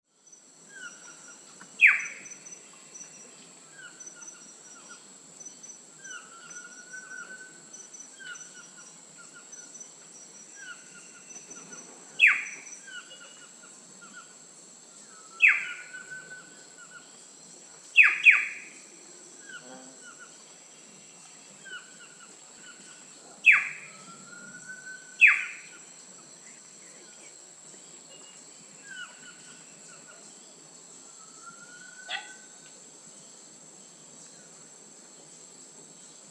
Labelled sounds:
Scarlet-rumped Cacique (Cacicus microrhynchus)
- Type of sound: alarm call
- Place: Parque Nacional Natural Utría, Choco, Colombia
- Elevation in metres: 20
- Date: 2017-01-27 17:48
- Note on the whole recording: One member of the group featured in XC368248. Habitat: mangrove, primary forest